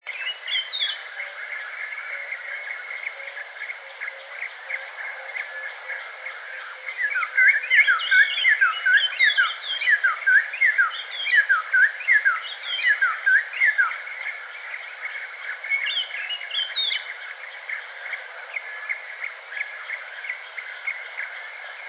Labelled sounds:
Rüppell's Robin-Chat (Cossypha semirufa)
- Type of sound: call
- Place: Nyeri, Kenya
- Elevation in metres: 1800
- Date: 2016-01-05 06:05